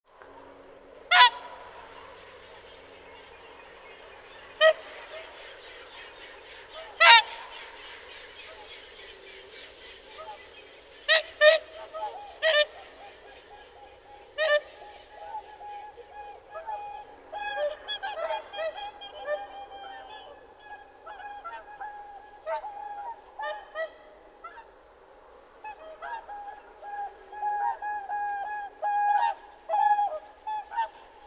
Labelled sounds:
Whooper Swan (Cygnus cygnus)
- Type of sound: call, flight call
- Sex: female, male
- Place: Gmina Zatory (near Burlaki), pułtuski, mazowieckie, Poland
- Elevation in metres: 70
- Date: 2014-02-21 16:30
- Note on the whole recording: 10 birds in the flight and reaction of territorial pair on intruding flock